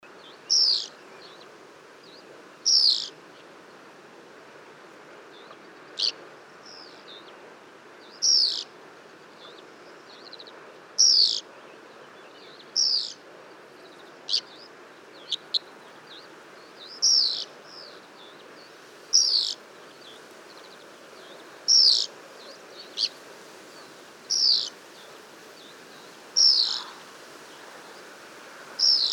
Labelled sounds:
Corn Bunting (Emberiza calandra)
- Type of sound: call
- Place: L'Anoia (near Veciana), Barcelona, Catalunya, Spain
- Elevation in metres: 750
- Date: 2018-06-14 09:00